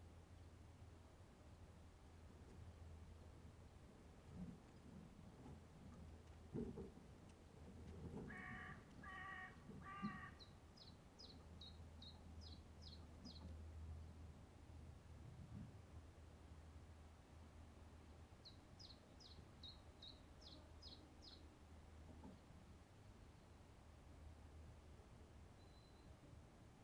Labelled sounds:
Carrion Crow (Corvus corone)
- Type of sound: call